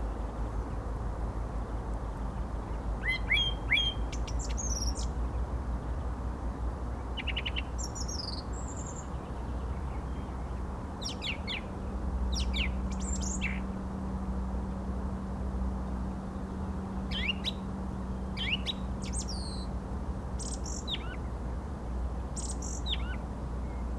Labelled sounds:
Song Thrush (Turdus philomelos)
- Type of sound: song